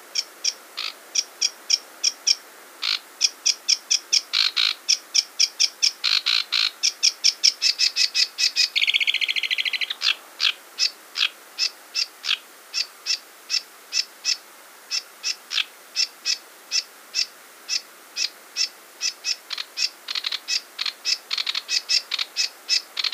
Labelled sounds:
Marsh Warbler (Acrocephalus palustris)
- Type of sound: song